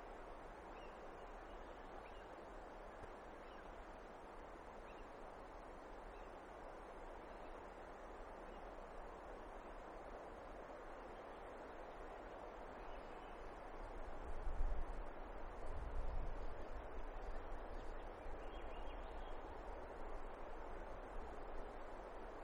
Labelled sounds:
Short-billed Gull (Larus brachyrhynchus)
- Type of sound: call